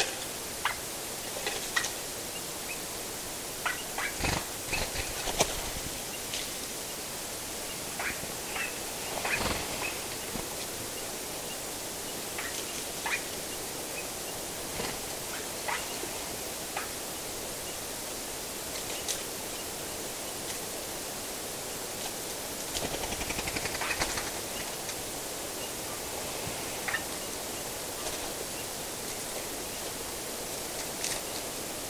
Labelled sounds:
Siberian Jay (Perisoreus infaustus)
- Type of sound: call